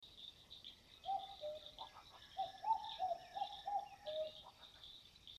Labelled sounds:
Common Cuckoo (Cuculus canorus)
- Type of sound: call, song
- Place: 20th Mile, Pedong, West Bengal, India
- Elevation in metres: 1700
- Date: 2016-06-03 14:00